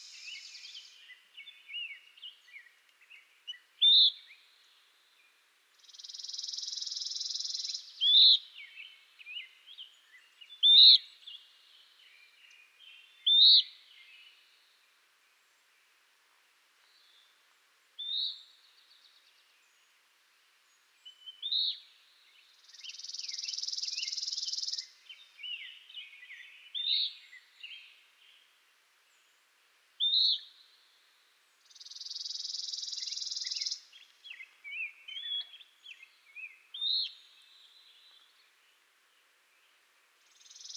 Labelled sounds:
Chipping Sparrow (Spizella passerina)
- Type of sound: song